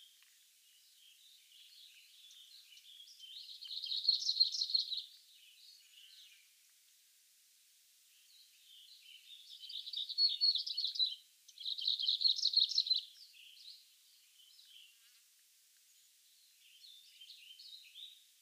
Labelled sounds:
Black-throated Grey Warbler (Setophaga nigrescens)
- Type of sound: song